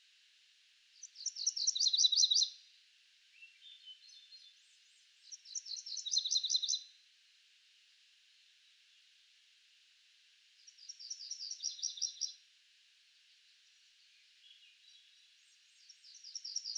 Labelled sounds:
MacGillivray's Warbler (Geothlypis tolmiei)
- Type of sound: song